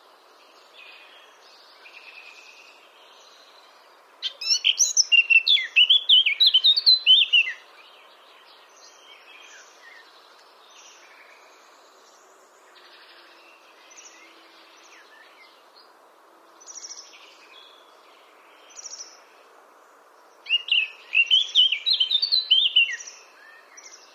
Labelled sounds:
Eurasian Blackcap (Sylvia atricapilla)
- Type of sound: song